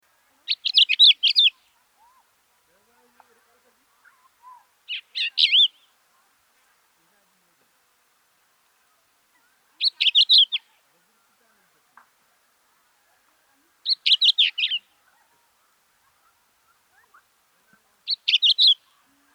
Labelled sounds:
Thekla's Lark (Galerida theklae)
- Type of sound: song
- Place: Jemma Plateau, Oromia, Ethiopia
- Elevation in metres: 2700
- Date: 2015-12-07